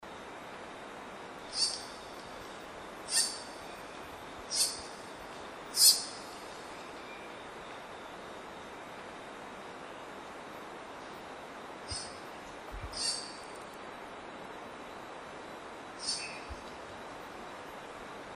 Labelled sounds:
Javan Woodcock (Scolopax saturata)
- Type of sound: call
- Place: Indonesia Gunung Gede National Park, Java, Indonesia
- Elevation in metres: 1640
- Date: 2009-10-20 05:35